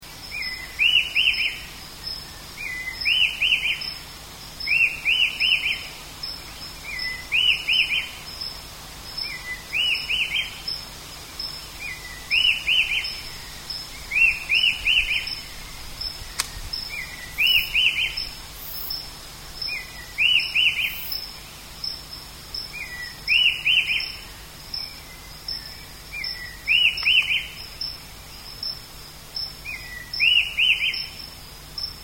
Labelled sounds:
Rufous-tailed Attila (Attila phoenicurus)
- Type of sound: song
- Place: Parque do Zizo, Sao Paulo State, Brazil
- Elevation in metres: 630
- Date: 2005-11-20 18:25
- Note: mix of call (first) and song (second)?